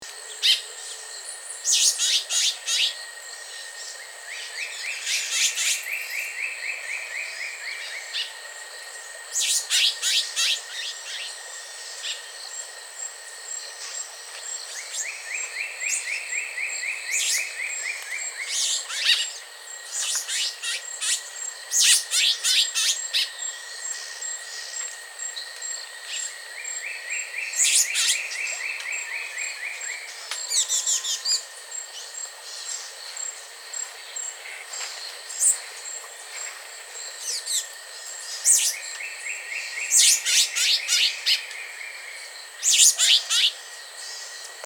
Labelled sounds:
Scarlet-rumped Tanager (Ramphocelus passerinii)
- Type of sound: call
- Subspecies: costaricensis
- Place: Rio Guanabano, Chiriqui Province, Panama
- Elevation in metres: 5
- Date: 2009-03-22 18:20
- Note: calls from a female bird that was part of a small single species flock